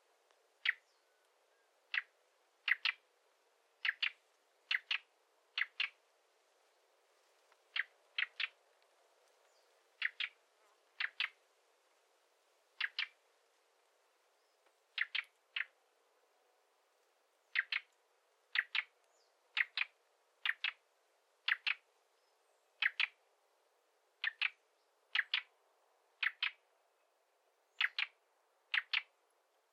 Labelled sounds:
Plain-tailed Wren (Pheugopedius euophrys)